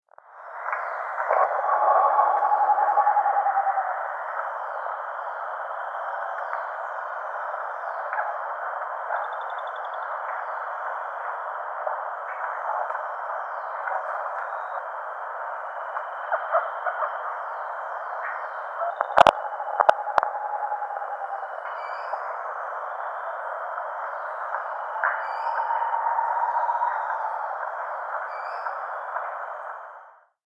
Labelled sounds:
Santa Marta Screech Owl (Megascops gilesi)
- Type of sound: Song
- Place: RNA El Dorado, Sierra de Santa Marta, Magdalena, Colombia
- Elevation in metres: 1850
- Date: 1994-01-04 05:15
- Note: This is a 'historical' recording of a Megascops observed together with Paul Coopmans. This is the same presumed new taxon (possibly meriting full species status) recently brought under the attention as 'Santa Marta Screech Owl'. (Intervalls shortened)